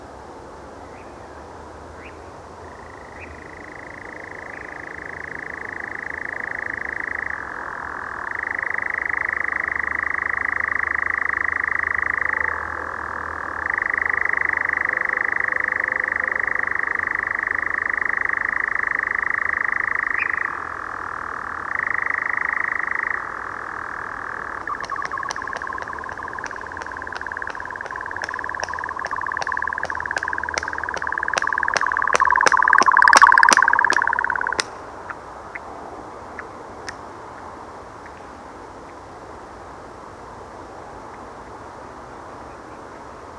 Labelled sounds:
European Nightjar (Caprimulgus europaeus)
- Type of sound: flight call, song
- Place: Forêt de Sénart (near Montgeron), Essonne, Île-de-France, France
- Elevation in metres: 90
- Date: 2021-05-09 02:41